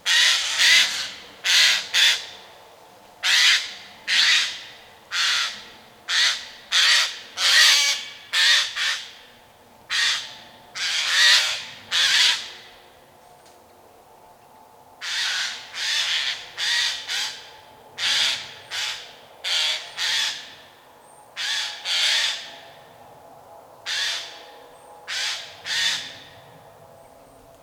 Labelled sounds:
Eurasian Jay (Garrulus glandarius)
- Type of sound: call